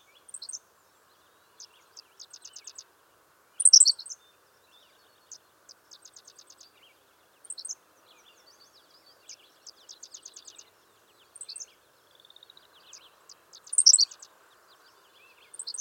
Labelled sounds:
Henslow's Sparrow (Centronyx henslowii)
- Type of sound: song